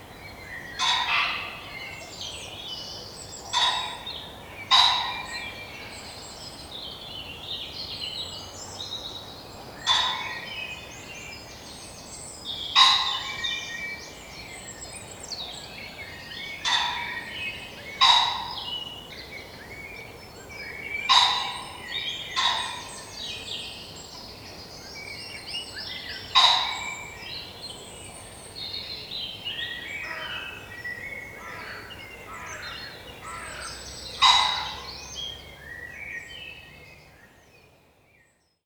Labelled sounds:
Common Pheasant (Phasianus colchicus)
- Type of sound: call